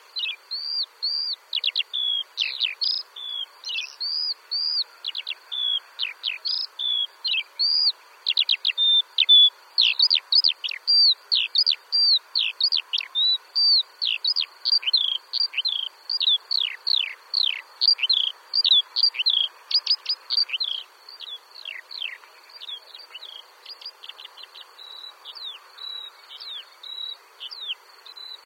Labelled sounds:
Eurasian Skylark (Alauda arvensis)